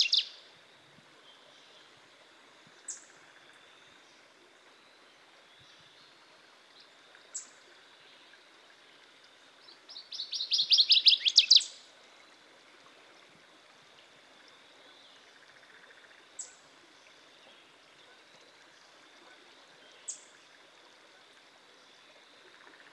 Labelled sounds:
Northern Waterthrush (Parkesia noveboracensis)